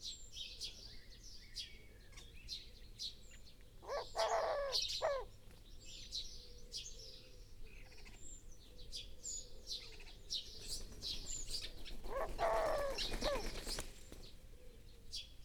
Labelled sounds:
Eurasian Collared Dove (Streptopelia decaocto)